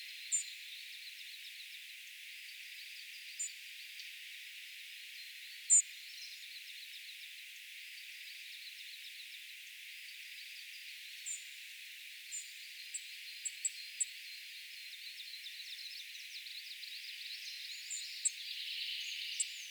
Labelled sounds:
Hawfinch (Coccothraustes coccothraustes)
- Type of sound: call
- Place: Baikal Ringing Station, Tankhoy, Irkutsk, Russian Federation
- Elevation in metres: 440
- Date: 2018-06-04 05:52